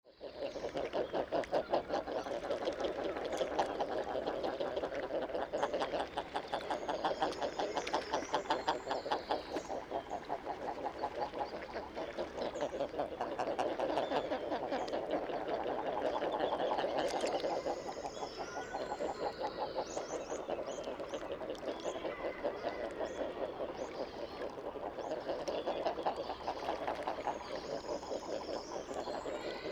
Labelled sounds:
Common Eider (Somateria mollissima)
- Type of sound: call
- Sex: female
- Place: Stora Karlsö, Gotland, Sweden
- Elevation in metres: 30
- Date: 2018-07-07 05:10
- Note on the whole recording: Call from a flock of female